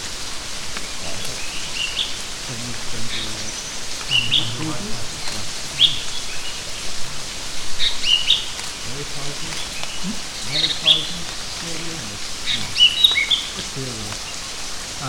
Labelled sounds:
Chestnut Bulbul (Hemixos castanonotus)
- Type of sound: call